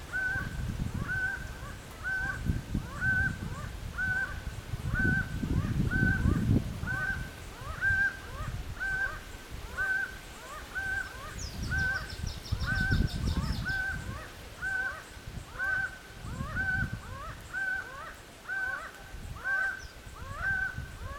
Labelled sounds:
Laughing Falcon (Herpetotheres cachinnans)